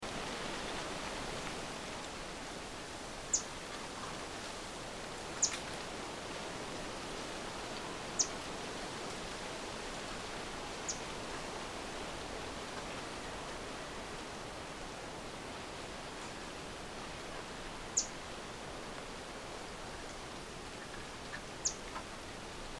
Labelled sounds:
American Redstart (Setophaga ruticilla)
- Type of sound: call
- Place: Burnt Hil, Trelawny, Jamaica
- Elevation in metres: 500
- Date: 2014-02-09 11:49
- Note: Spontaneously calling bird moving around roadside shrubs